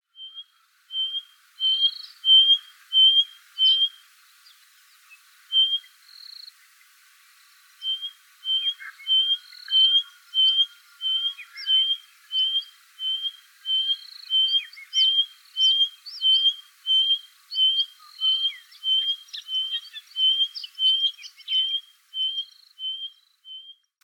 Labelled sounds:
Rufous-naped Lark (Mirafra africana)
- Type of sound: call
- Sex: male
- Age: adult
- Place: City of Matlosana (near Klerksdorp), Southern DC, North West, South Africa
- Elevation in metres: 1400
- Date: 2021-02-17 07:00
- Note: Making single note call from fence